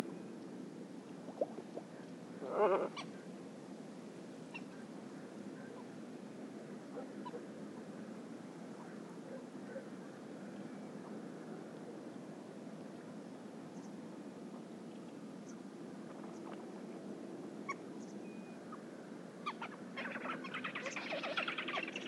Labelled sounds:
Glossy Ibis (Plegadis falcinellus)
- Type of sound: flight call
- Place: Carne, Wexford, County Wexford, Ireland
- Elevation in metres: 0
- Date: 2022-08-11 07:30